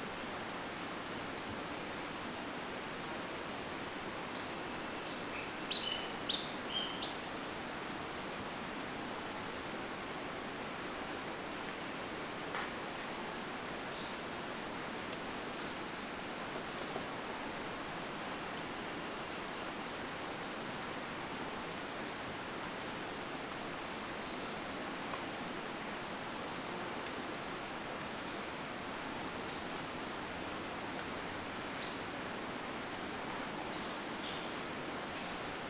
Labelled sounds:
Rufous-rumped Antwren (Euchrepomis callinota)
- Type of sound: song